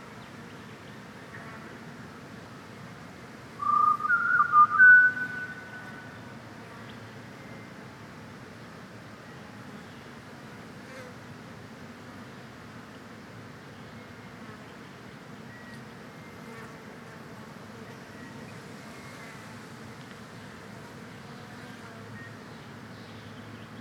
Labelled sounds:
Pied Butcherbird (Cracticus nigrogularis)
- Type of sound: dawn song